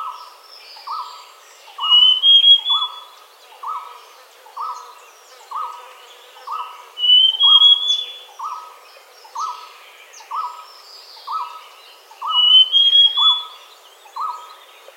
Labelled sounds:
Large Niltava (Niltava grandis)
- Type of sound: song